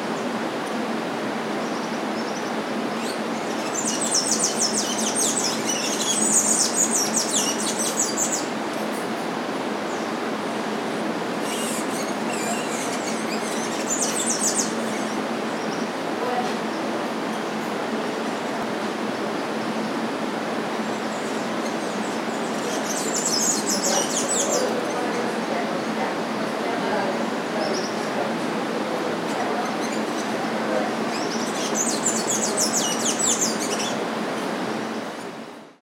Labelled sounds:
Palm Tanager (Thraupis palmarum)
- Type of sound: song